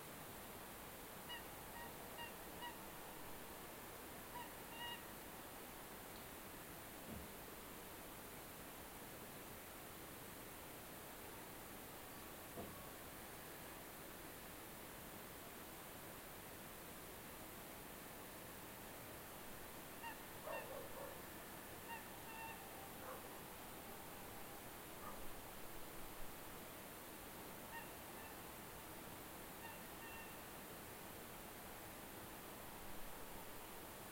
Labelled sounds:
Eurasian Coot (Fulica atra)
- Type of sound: nocturnal flight call
- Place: Malaryta, Malarycki rajon, Brest Region, Belarus
- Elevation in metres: 150
- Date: 2024-04-09 01:05